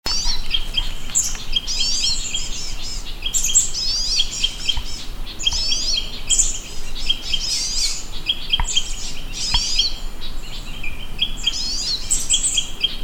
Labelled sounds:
Chestnut-backed Chickadee (Poecile rufescens)
- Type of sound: call
- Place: Rocky Point Bird Observatory, Metchosin, Vancouver Island, BC, Canada
- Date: 2012-08-24 12:12
- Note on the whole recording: birds aggregated in Douglas-fir canopy Recorded on a Marantz PMD661 recorder using a Sennheiser ME66 microphone